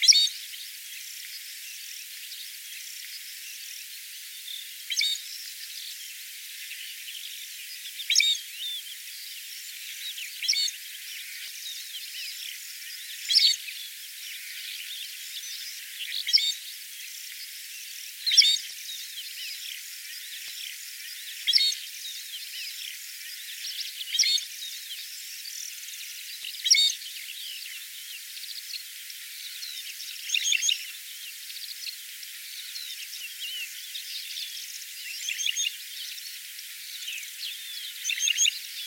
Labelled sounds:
Iberian Grey Shrike (Lanius meridionalis)
- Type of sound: song